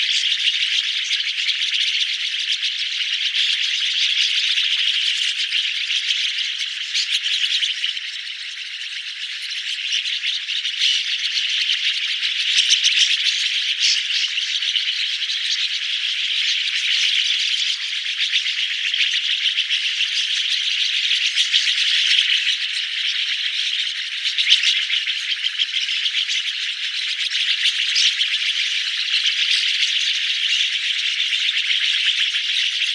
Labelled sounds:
Rosy Starling (Pastor roseus)
- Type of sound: sound of the colony
- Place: Mahmudia, Județul Tulcea, Romania
- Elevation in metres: 50
- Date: 2014-06-23 17:00